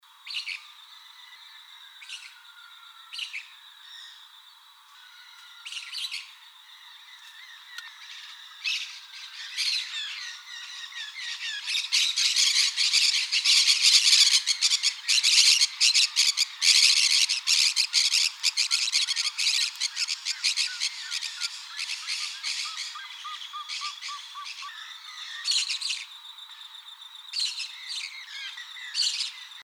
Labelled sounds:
Maroon-bellied Parakeet (Pyrrhura frontalis)
- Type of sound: Chorus
- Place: Pains- Minas Gerais State, Brazil
- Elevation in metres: 835
- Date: 2010-04-26 06:19
- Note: 6 or 7 individuals